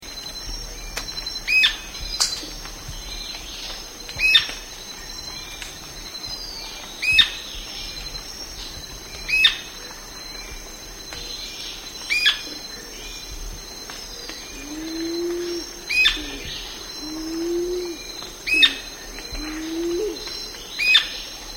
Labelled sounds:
Amazonian Royal Flycatcher (Onychorhynchus coronatus)
- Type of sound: call
- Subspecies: castelnaui
- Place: Antofagasta, Riberalta, Beni, Bolivia
- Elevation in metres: 135
- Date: 1995-06-16 7:00
- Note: After some playback. Along the river beyond the village